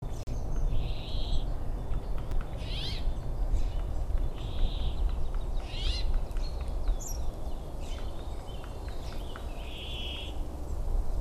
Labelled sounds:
Brambling (Fringilla montifringilla)
- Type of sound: call, song
- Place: Dahme-Spreewald (near Heidesee), Brandenburg, Germany
- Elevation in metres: 40
- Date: 2014-04-15 15:10